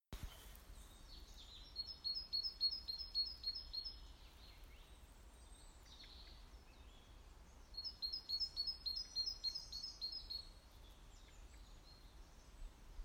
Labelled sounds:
Great Tit (Parus major)
- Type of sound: song
- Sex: male
- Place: Mittelsachsen (near Freiberg), Chemnitz, Sachsen, Germany
- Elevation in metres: 460
- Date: 2020-03-19 16:30
- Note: The bird only stayed on the tree for the two verses recorded. The perch was about four meters high and located in a young forest plantation dominated by oaks and birches in the municipal woods of Freiberg, Saxony